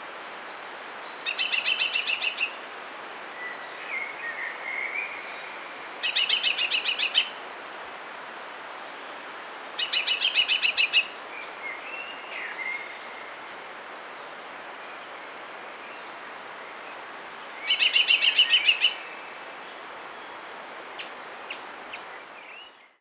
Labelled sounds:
Common Chaffinch (Fringilla coelebs)